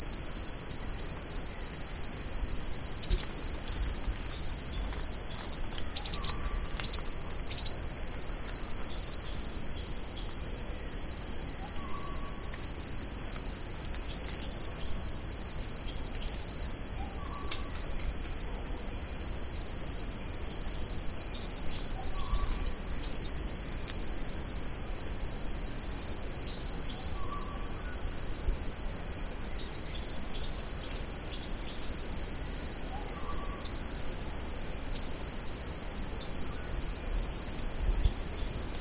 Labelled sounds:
Fraser's Sunbird (Deleornis fraseri)
- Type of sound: call, song
- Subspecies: idius
- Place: Parc National du Banco, Ivory Coast
- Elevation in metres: 30
- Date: 2014-11-07 12:00
- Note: Three birds feeding in the lower storey of the forest,a few meters from me, which made the recording possible